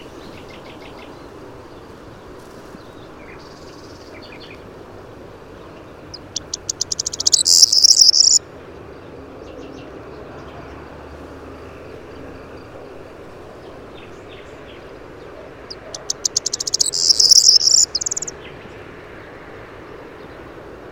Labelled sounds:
Corn Bunting (Emberiza calandra)
- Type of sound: song